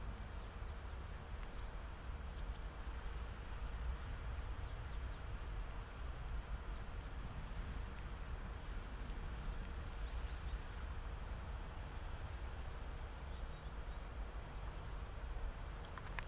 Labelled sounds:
Great Tit (Parus major)
- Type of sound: call
- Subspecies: major
- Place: Gmina Kęty (near Kęty), Powiat oświęcimski, Małopolskie, Poland
- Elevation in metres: 280
- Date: 2022-01-26 14:45